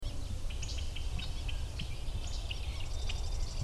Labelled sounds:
Red-winged Blackbird (Agelaius phoeniceus)
- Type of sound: call
- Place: Wood Buffalo (near Fort McMurray), Division No. 16, Alberta, Canada
- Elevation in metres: 260
- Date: 2013-06-01 06:00